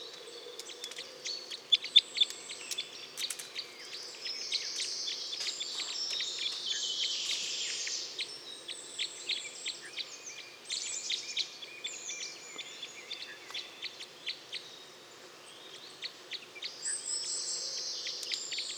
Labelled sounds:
Red Crossbill (Loxia curvirostra)